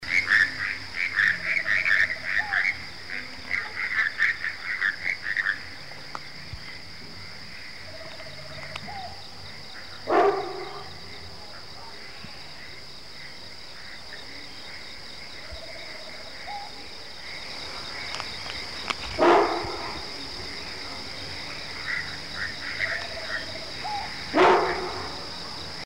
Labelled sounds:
Tropical Screech Owl (Megascops choliba)
- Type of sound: song
- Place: Villa de Leyva, Boyaca, Colombia
- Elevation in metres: 2150
- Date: 2000-05-17 19:00